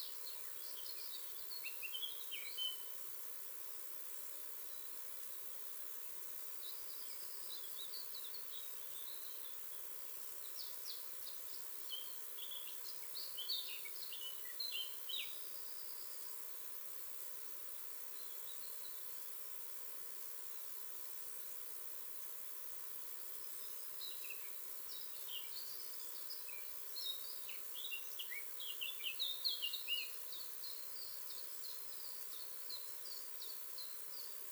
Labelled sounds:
Eurasian Blackcap (Sylvia atricapilla)
- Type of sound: song